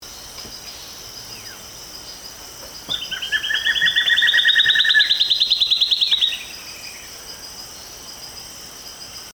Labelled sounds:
Silvered Antbird (Sclateria naevia)
- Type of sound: song
- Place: Cristalino Jungle Lodge, Alta Floresta, Mato Grosso, Brazil
- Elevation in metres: 260
- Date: 2018-10-22 09:00